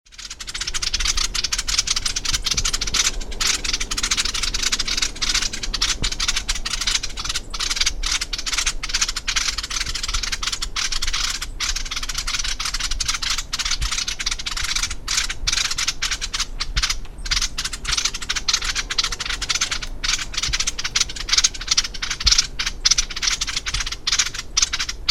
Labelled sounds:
Peruvian Wren (Cinnycerthia peruana)
- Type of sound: call
- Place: Pacoyan Property, Carpish Mountains, Peru
- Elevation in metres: 2850
- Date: 2009-10-28 16:20
- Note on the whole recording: At least 6 birds mobbing recordist after squeaking